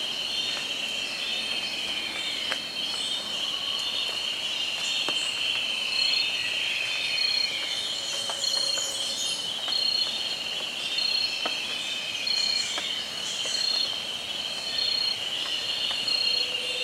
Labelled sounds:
Scaled Antpitta (Grallaria guatimalensis)
- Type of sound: song